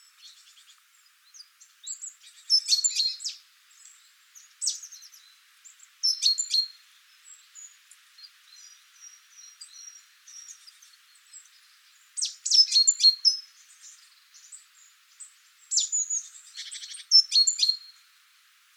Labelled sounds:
Great Tit (Parus major)
- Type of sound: call